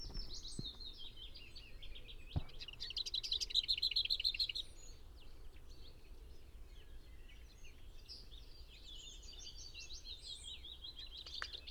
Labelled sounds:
Lesser Whitethroat (Curruca curruca)
- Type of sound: song
- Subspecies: curruca
- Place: Ryedale District, (near West Lutton), North Yorkshire, England, United Kingdom
- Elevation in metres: 100
- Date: 2019-05-01 07:56